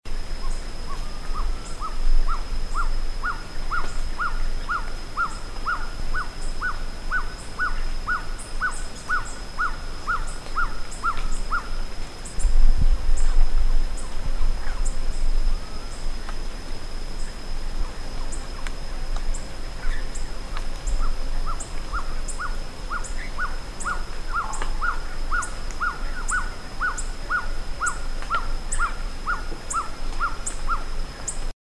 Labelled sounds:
Amazonian Trogon (Trogon ramonianus)
- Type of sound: song
- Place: Floresta Ombrófila de Transição, Mata da Água Fria, Guaraí, Tocantins, Brazil
- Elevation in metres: 280
- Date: 2014-03-18 07:00